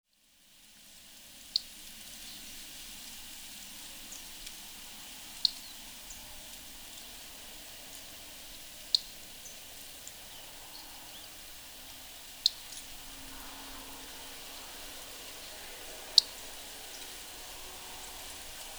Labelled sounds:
Fork-tailed Flycatcher (Tyrannus savana)
- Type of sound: chamado
- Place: Parte Alta da Serra Geral, Brazil
- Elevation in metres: 815
- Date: 2018-09-13 16:10